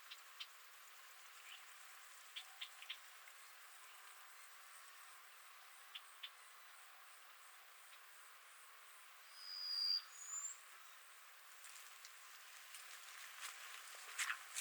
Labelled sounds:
Yellowhammer (Emberiza citrinella)
- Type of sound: song
- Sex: male
- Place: Gmina Strzegowo (near Budy Sułkowskie), mławski, mazowieckie, Poland
- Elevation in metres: 140
- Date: 2016-07-25 11:30
- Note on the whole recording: Same bird XC329377